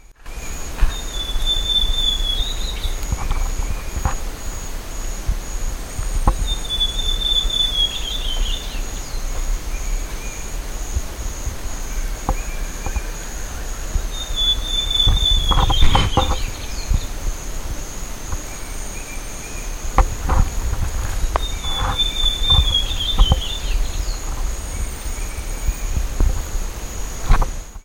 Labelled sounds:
Amazonian Grosbeak (Cyanoloxia rothschildii)
- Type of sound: song
- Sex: male
- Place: Acailandia, Maranhao state, Brazil
- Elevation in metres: 150
- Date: 2013-09-18 17:30